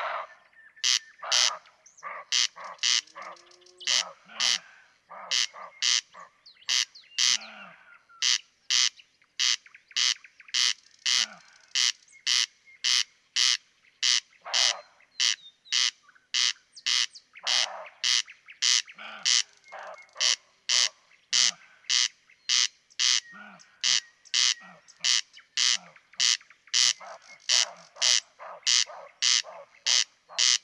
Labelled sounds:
Corn Crake (Crex crex)
- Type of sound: song